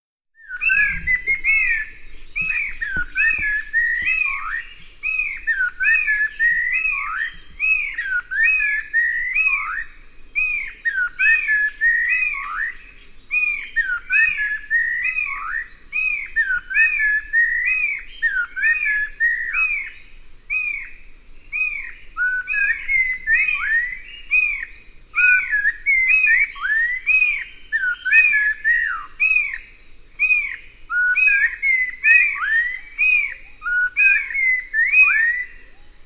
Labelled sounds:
Large Wren-Babbler (Turdinus macrodactylus)
- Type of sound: song
- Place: Cikaniki Research Station, Gunung Halimun Salak NP, Nanggung, Bogor, Jawa Barat, Indonesia
- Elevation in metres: 1100
- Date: 2019-06-30 06:00